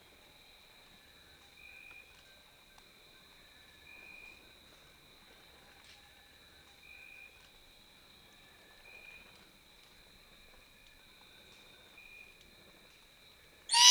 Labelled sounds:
Cinereous Owl (Strix sartorii)
- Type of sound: call